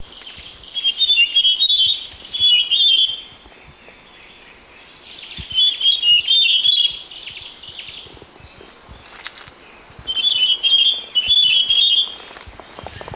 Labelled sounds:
Archer's Ground Robin (Cossypha archeri)
- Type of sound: song
- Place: Nyungwe Forest, Rwanda
- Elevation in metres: 2200
- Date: 2012-01-29 10:00